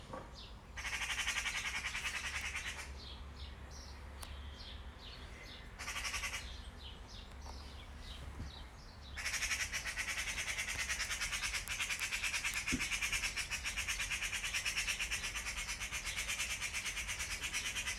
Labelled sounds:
Eurasian Magpie (Pica pica)
- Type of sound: alarm call
- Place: Tresses, Gironde, Nouvelle-Aquitaine, France
- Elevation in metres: 5
- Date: 2021-05-09 10:30